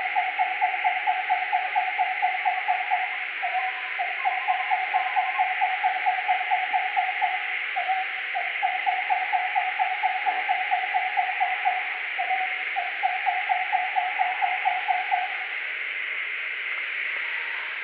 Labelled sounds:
Mountain Barbet (Psilopogon monticola)
- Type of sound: song